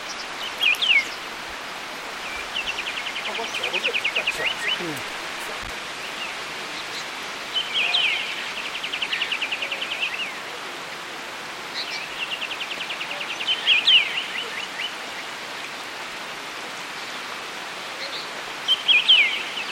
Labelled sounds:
Brown-cheeked Laughingthrush (Trochalopteron henrici)
- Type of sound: call, song
- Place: Lhasa, Xizang (Tibet), China
- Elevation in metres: 4600
- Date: 2014-07-14 08:00